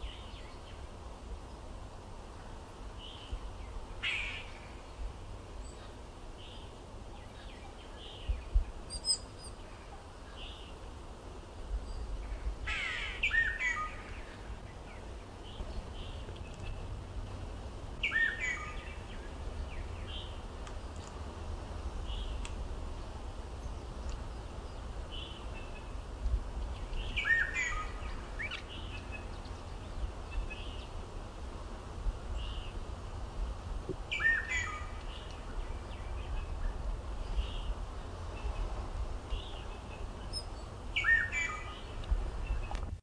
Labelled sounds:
Solitary Cacique (Cacicus solitarius)